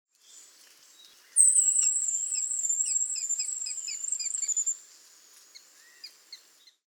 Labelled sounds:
Green-backed Firecrown (Sephanoides sephaniodes)
- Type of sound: call
- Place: PN Puyehue-Aguas Calientes, X Región, Chile
- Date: 2018-12-03 12:00